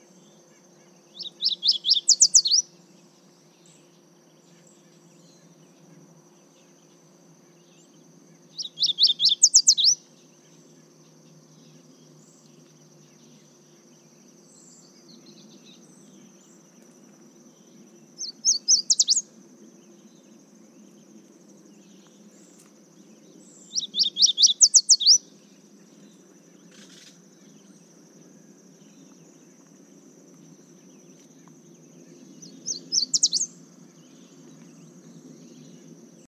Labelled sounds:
American Yellow Warbler (Setophaga aestiva)
- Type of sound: song